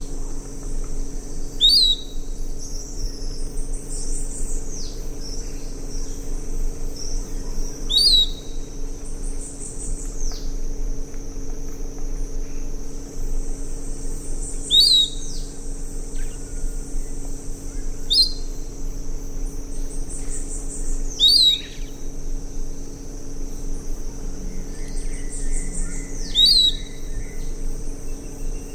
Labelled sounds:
Piratic Flycatcher (Legatus leucophaius)
- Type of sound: song
- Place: Estrada dos Imigrantes, Nova Veneza, Santa Catarina, Brazil
- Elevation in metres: 160
- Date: 2014-11-11 18:30